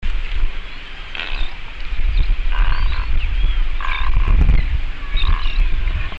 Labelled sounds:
Great Egret (Ardea alba)
- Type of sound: call
- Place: Ponte do Imaruim, Palhoça, Santa Catarina, Brazil
- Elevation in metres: 1
- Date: 2010-06-15